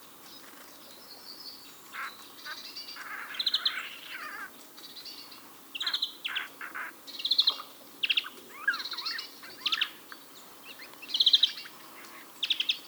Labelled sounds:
Eurasian Jay (Garrulus glandarius)
- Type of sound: song